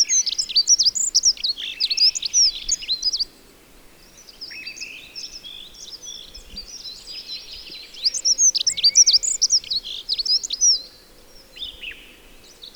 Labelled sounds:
Dunnock (Prunella modularis)